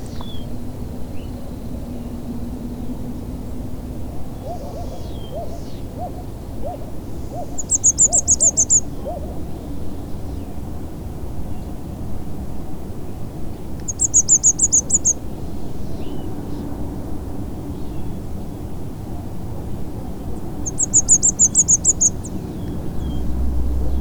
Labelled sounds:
Cinereous Conebill (Conirostrum cinereum)
- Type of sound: song